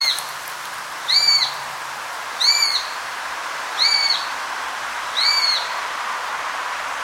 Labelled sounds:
Eurasian Sparrowhawk (Accipiter nisus)
- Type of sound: call
- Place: Frankfurt am Main, Darmstadt, Hessen, Germany
- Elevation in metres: 110
- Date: 2015-07-19 15:00
- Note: vermutlich Jungvogel, high pass filter